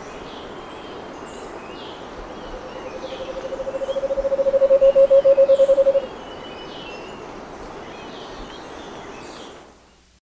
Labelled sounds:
Scaled Antpitta (Grallaria guatimalensis)
- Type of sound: song